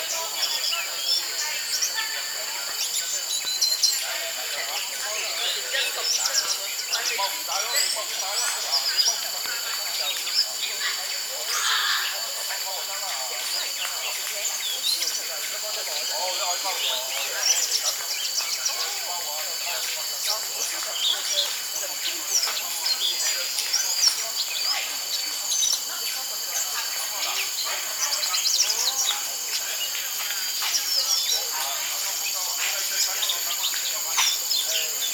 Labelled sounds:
Brown-streaked Flycatcher (Muscicapa williamsoni)
- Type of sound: subsong
- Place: Bukit Timah Nature Reserve, Singapore
- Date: 2021-09-09 08:48